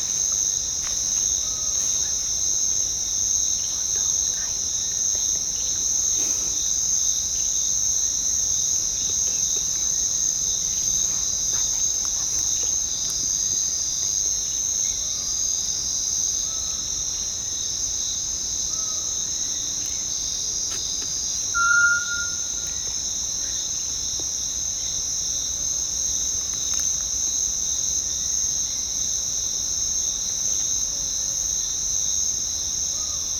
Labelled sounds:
Thicket Tinamou (Crypturellus cinnamomeus)
- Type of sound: song